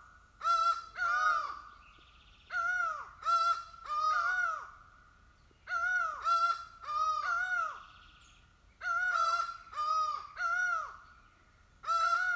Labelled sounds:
Laughing Falcon (Herpetotheres cachinnans)
- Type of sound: duet